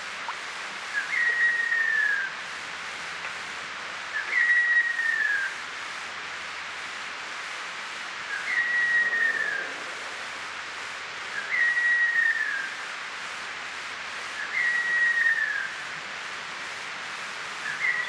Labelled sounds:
Cinnamon Attila (Attila cinnamomeus)
- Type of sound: call